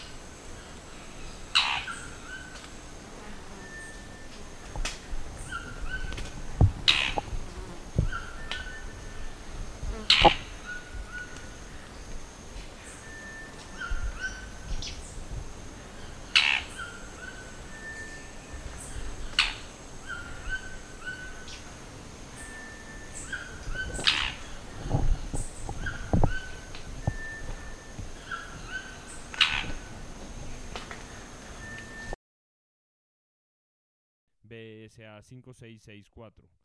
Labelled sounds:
Buff-throated Foliage-gleaner (Automolus ochrolaemus)